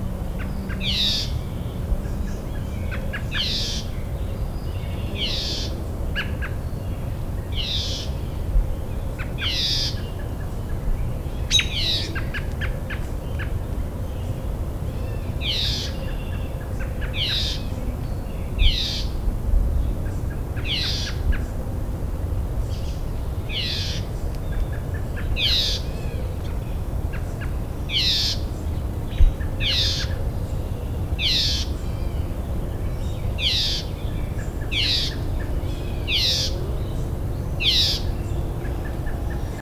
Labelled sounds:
Red-eyed Vireo (Vireo olivaceus)
- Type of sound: call